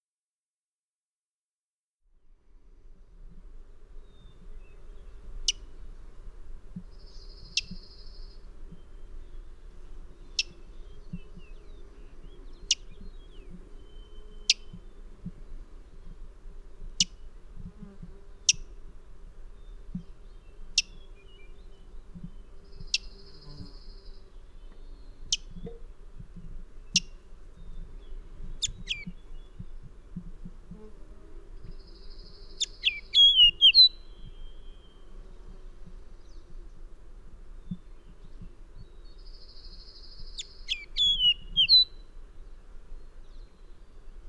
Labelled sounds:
Slate-colored Fox Sparrow (Passerella schistacea)
- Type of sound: call, song
- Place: Fraser-Fort George G, Fraser-Fort George, British Columbia, Canada
- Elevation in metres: 1400
- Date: 2017-07-14 12:00